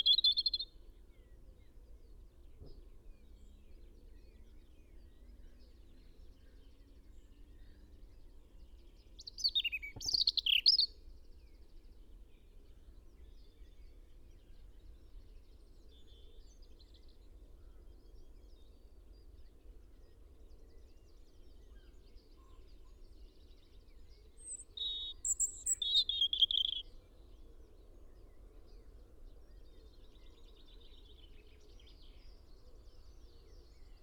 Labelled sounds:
European Robin (Erithacus rubecula)
- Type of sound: song